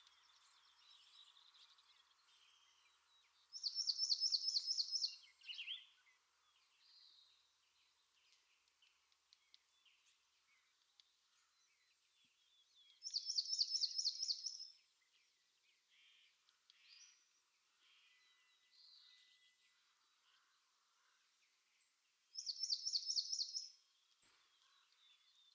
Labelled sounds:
Dark-eyed Junco (Junco hyemalis)
- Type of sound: song